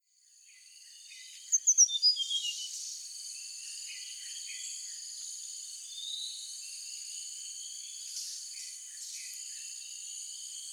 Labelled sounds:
Indochinese Blue Flycatcher (Cyornis sumatrensis)
- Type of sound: song
- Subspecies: sumatrensis
- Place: Taman Negara National Park, Malaysia
- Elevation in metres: 110
- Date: 1988-03-03 09:00